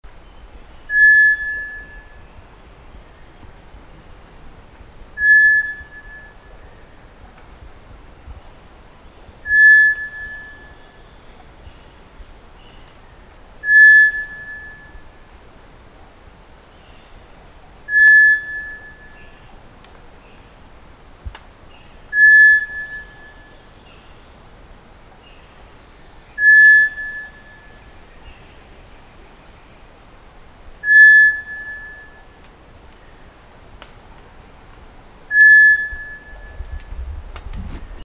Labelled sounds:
Cinereous Tinamou (Crypturellus cinereus)
- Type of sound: song
- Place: Machadinho d'Oeste, Rondônia, Brazil
- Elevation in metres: 120
- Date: 2014-01-25 09:00